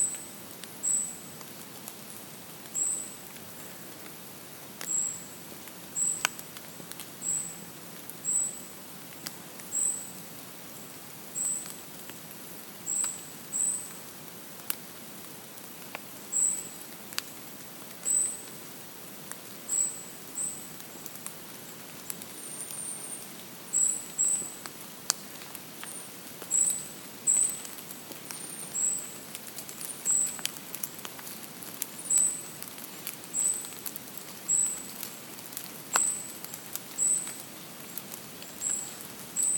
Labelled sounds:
Golden-crowned Kinglet (Regulus satrapa)
- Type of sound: call